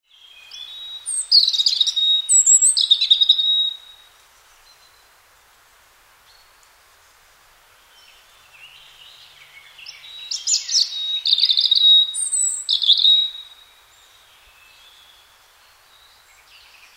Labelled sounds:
European Robin (Erithacus rubecula)
- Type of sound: song
- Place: Gemeinde Unserfrau-Altweitra, Gmünd, Niederösterreich, Austria
- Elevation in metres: 750
- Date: 2016-06-23 15:00
- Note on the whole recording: Territorial song from clearing in spruce forest